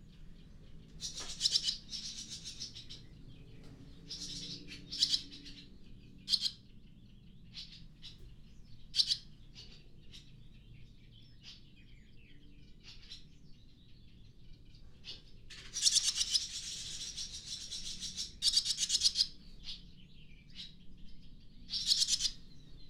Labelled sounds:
Barn Swallow (Hirundo rustica)